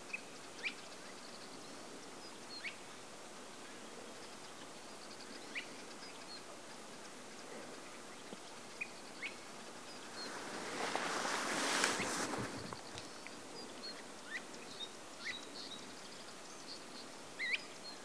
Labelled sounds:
Nutting's Flycatcher (Myiarchus nuttingi)
- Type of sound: call